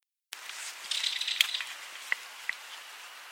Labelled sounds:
Belted Kingfisher (Megaceryle alcyon)
- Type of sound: call
- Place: North Deerfield Meadows, Deerfield, MA, United States
- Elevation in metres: 500
- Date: 2011-04-11